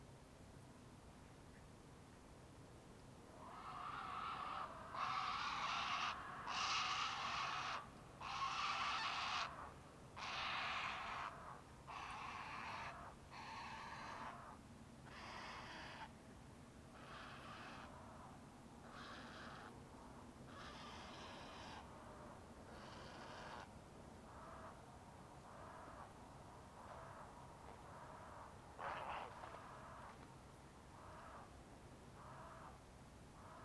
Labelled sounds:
Grey Heron (Ardea cinerea)
- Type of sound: nocturnal flight call
- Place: Gmina Rydzyna (near Dąbcze), leszczyński, Greater Poland Voivodeship, Poland
- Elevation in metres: 90
- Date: 2021-09-03 00:13